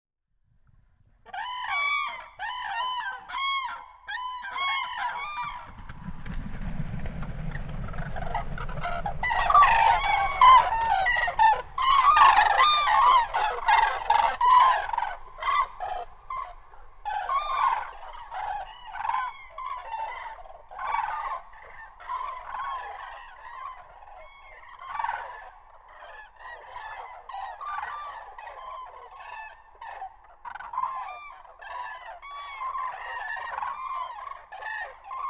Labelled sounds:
Common Crane (Grus grus)
- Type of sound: call, flight call, song
- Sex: female, male
- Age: adult
- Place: Gmina Kampinos (near Kampinos), warszawski zachodni, mazowieckie, Poland
- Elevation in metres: 90
- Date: 2020-04-12 20:00
- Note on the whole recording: circling overhead two times